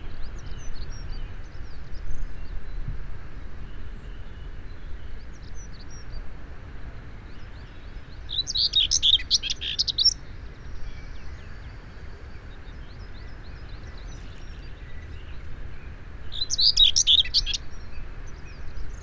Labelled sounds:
Common Whitethroat (Curruca communis)